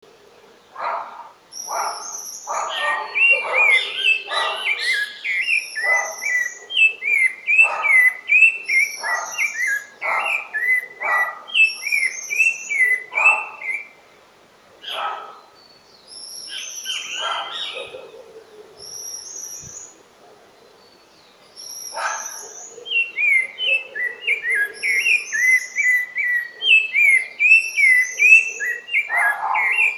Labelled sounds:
Rufous-bellied Thrush (Turdus rufiventris)
- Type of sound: song
- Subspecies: rufiventris
- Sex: male
- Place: Pelotas, Pelotas, Rio Grande do Sul, Brazil
- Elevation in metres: 0
- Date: 2015-11-01 05:50